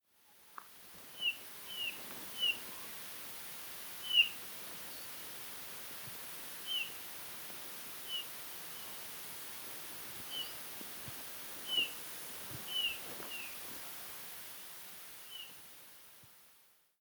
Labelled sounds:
Eurasian Bullfinch (Pyrrhula pyrrhula)
- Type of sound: call
- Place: Berguedà (near Guardiola de Berguedà), Barcelona, Catalunya, Spain
- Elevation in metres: 1900
- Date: 2019-08-10 13:17